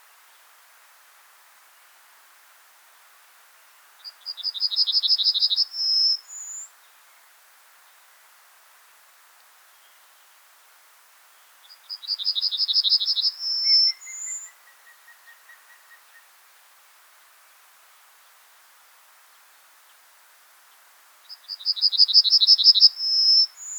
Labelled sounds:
Yellowhammer (Emberiza citrinella)
- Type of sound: song